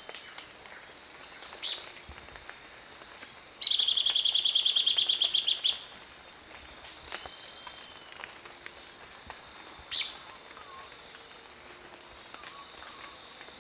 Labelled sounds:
Chestnut-belted Gnateater (Conopophaga aurita)